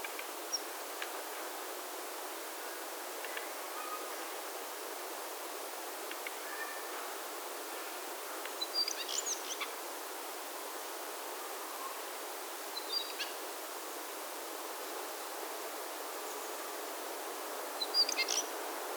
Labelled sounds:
Daurian Redstart (Phoenicurus auroreus)
- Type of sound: song